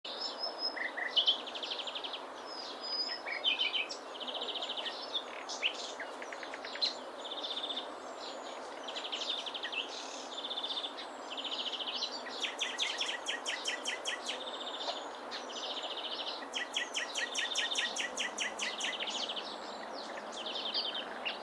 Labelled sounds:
Common Nightingale (Luscinia megarhynchos)
- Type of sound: call, song
- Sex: male
- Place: paseo de san juan de aznalfarache, sevilla, andalucía, Spain
- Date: 2015-04-11
- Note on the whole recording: Territorial conflict of two males. Near a river with vegetation of orange trees, poplars, tamarix and reeds. Conflicto territorial de dos machos. Un paseo a la orilla del río con vegetación de chopos, naranjos, tarajes y carrizos